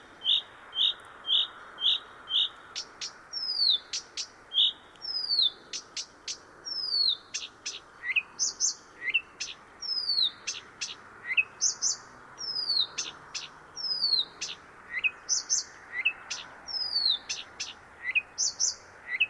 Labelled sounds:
Blyth's Reed Warbler (Acrocephalus dumetorum)